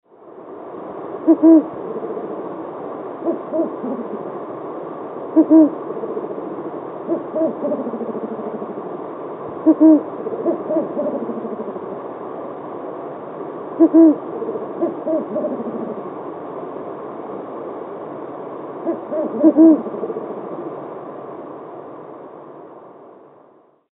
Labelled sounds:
Lesser Horned Owl (Bubo magellanicus)
- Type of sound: call
- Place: PN Lago Puelo, Chubut, Argentina
- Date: 1992-10-19